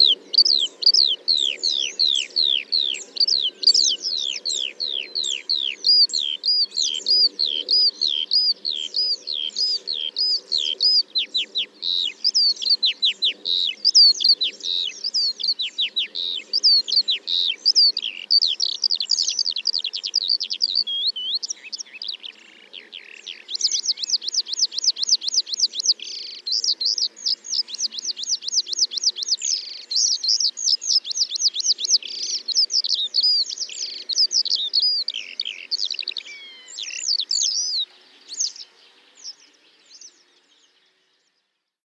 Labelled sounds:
Eurasian Skylark (Alauda arvensis)
- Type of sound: song